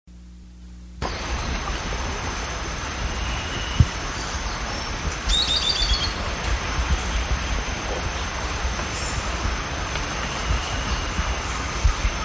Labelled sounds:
Southern Beardless Tyrannulet (Camptostoma obsoletum)
- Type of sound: song
- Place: Cristalino Jungle Lodge, MT, Brazil
- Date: 2002-06-12 6:55